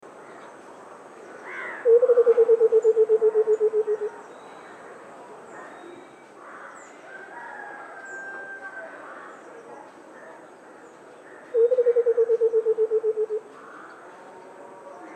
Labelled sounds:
White-browed Coucal (Centropus superciliosus)
- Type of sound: song
- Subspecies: superciliosus
- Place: Wete, North Pemba Region, Tanzania
- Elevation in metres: 10
- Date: 2017-10-20 06:29